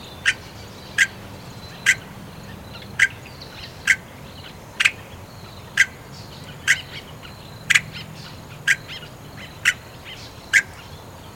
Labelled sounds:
Yellow-headed Blackbird (Xanthocephalus xanthocephalus)
- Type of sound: call
- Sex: male
- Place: Mather Lake, Sacramento County, California, United States
- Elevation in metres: 40
- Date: 2016-07-03 08:00